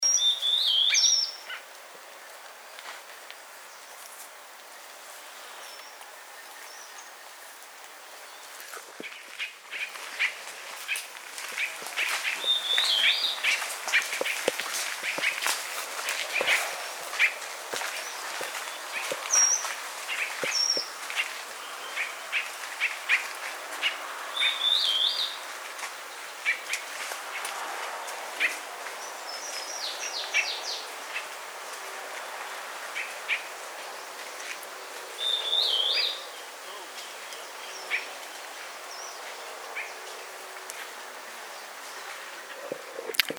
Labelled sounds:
Scarlet-throated Tanager (Compsothraupis loricata)
- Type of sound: call
- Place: Near Jaguaquara, Bahia, Brazil
- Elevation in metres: 750
- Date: 2013-01-25 11:00
- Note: Response to playback from a group of 4-5 individuals (only one of which showed any red on throat) perched 5-7m up in crowns of deciduous woodland. Playback had drawn them in from quite a distance. Very icterid-like in voice and behavior, but also reminiscent of Sericossypha in being vocal and moving in a group